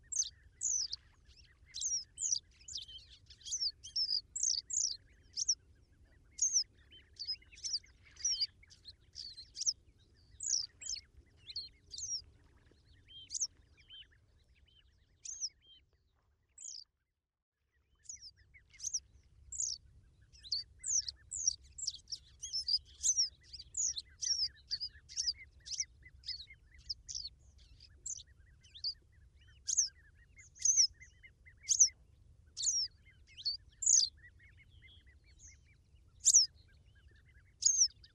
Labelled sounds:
Western Yellow Wagtail (Motacilla flava)